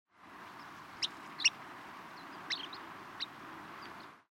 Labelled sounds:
Sanderling (Calidris alba)
- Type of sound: call
- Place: Walvisbay area, Namibia
- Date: 2016-11-07 17:00